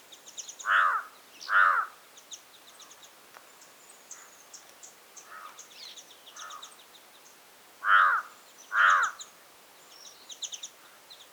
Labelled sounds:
Indian Jungle Crow (Corvus culminatus)
- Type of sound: call